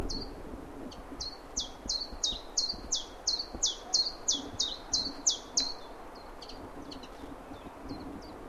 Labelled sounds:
Common Chiffchaff (Phylloscopus collybita)
- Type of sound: song
- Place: Kanebogen, Norway
- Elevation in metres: 10
- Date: 2010-05-01 12:00